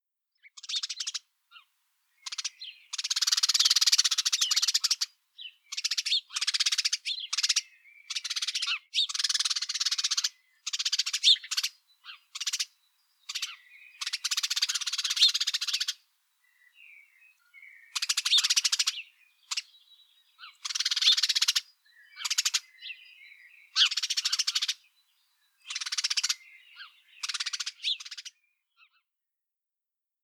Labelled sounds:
House Sparrow (Passer domesticus)
- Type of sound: alarm call, call
- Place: Essen-Fischlaken, Ruhrgebiet, Nordrhein-Westfalen, Germany
- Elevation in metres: 140
- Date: 2017-03-26 07:10